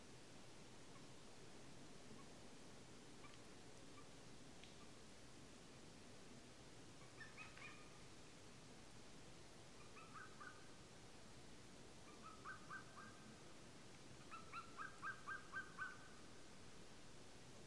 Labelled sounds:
Golden Eagle (Aquila chrysaetos)
- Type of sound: Maybe it’s "the Golden Eagle’s Black Woodpecker call”?
- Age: adult
- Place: Umeå, Umeå Municipality, Västerbottens län, Sweden
- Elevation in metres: 10
- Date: 2023-04-20 20:00
- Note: Unmodified, falsetto/ascending and rather loudly calls of an adult Golden Eagle, most likely during the incubation period; the call resembling one of the calls by the Black Woodpecker (Dryocopus martius). So, maybe it’s "the Golden Eagle’s Black Woodpecker call”? If so, that call was likely referred to by Erik Rosenberg, in his book “Fåglar i Sverige” (1967), and interpreted as an anxiety (or, my comment: maybe warning?) call. Territory code: Ume02AC; coordinates given are not for that site but for the center of Umeå municipality. The recording was made within <100 m from the nest; recorder being deployed in October 2022 with delayed start date until 15 February 2023. Habitat: small hill with coniferous forest of pine (Pinus sylvestris) and spruce (Picea abies), altidude: approx. 290 m asl. A duplicate of this recording, XC837149, was published by mistake 23-10-21 and consequently deleted 23-10-22